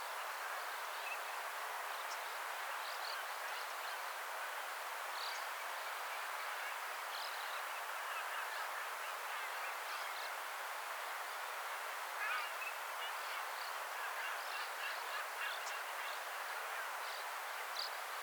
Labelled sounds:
Chilean Swallow (Tachycineta leucopyga)
- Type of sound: call